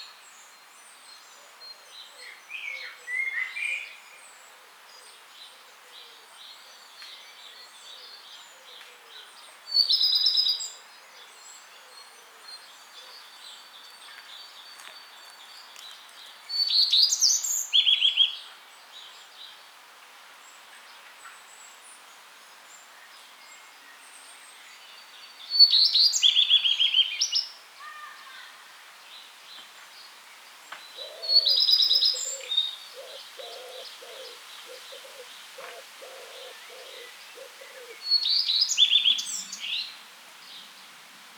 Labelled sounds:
Common Redstart (Phoenicurus phoenicurus)
- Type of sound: song